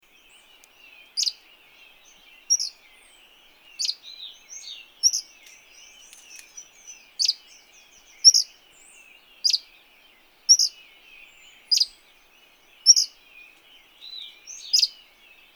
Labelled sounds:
Rufous-breasted Chat-Tyrant (Ochthoeca rufipectoralis)
- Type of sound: dawn song
- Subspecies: tectricialis
- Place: Apalla-Andamarca Road, Junin, Peru
- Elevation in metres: 2700
- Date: 2011-10-01 05:50
- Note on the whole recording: natural vocalization from a bird singing in a regenerating clearing